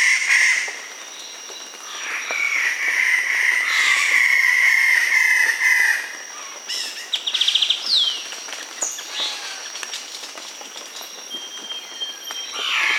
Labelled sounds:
Standardwing (Semioptera wallacii)
- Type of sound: song